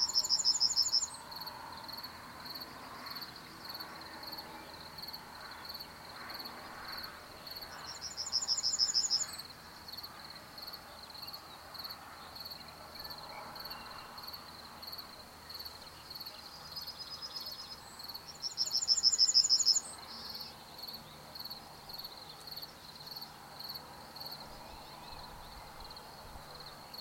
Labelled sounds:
Yellowhammer (Emberiza citrinella)
- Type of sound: song